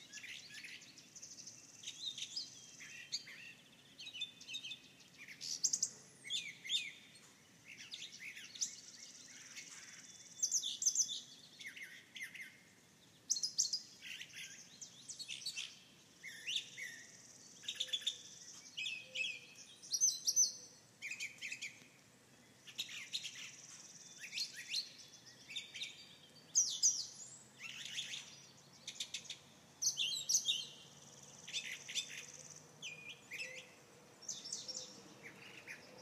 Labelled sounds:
Brown Thrasher (Toxostoma rufum)
- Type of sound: song